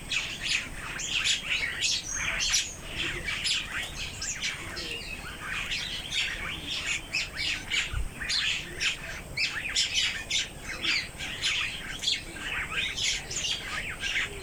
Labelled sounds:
Lesser Blue-eared Starling (Lamprotornis chloropterus)